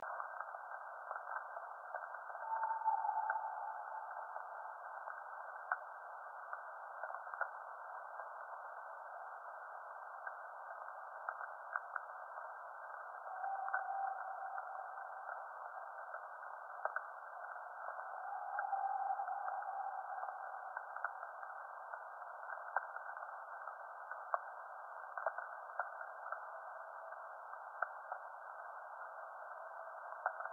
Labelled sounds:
Tawny Owl (Strix aluco)
- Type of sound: song
- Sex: male
- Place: Fischach (near Augsburg), Schwaben, Bayern, Germany
- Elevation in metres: 500
- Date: 2016-06-26 04:00
- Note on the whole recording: in mixed forest --sound was trapped .(hab.2b) -- Owl is nearer from 4:10 on ...vielen dank an 'katha u. max', die meinen recorder vorort brachten!